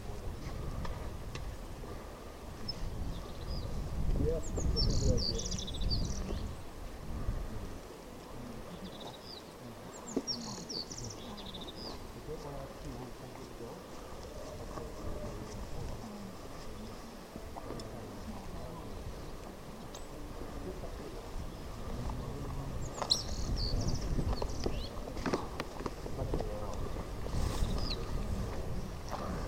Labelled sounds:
Kozlov's Accentor (Prunella koslowi)
- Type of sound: song